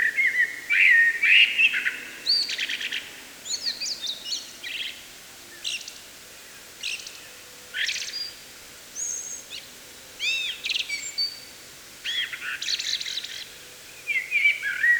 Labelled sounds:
Song Thrush (Turdus philomelos)
- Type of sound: song